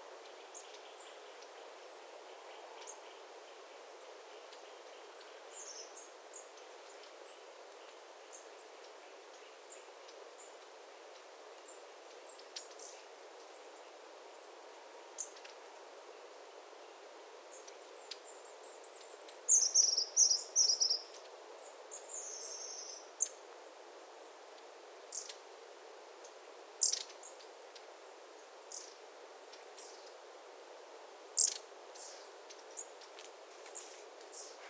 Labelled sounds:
Long-tailed Tit (Aegithalos caudatus)
- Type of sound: call